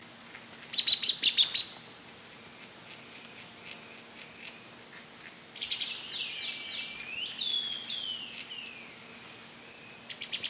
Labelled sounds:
Red-crowned Ant Tanager (Habia rubica)
- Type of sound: call
- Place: Barranca el Choncho, Jalisco 200 -, Mexico
- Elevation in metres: 350
- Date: 2002-03-29 10:00